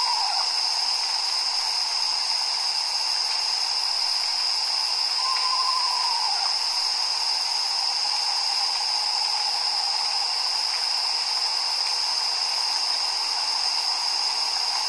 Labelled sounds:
Eastern Screech Owl (Megascops asio)
- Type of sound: song